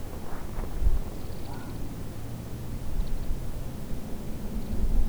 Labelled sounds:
Lapland Longspur (Calcarius lapponicus)
- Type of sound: alarm call
- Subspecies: lapponicus
- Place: Szentes, Szentes District, Csongrád, Hungary
- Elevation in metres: 80
- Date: 2023-01-02 13:15
- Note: A flock of 5 birds took off from the ground when approached. The habitat was a sodic steppe with small wetlands